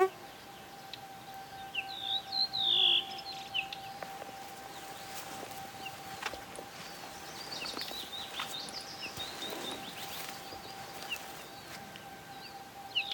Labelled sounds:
Redwing (Turdus iliacus)
- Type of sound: song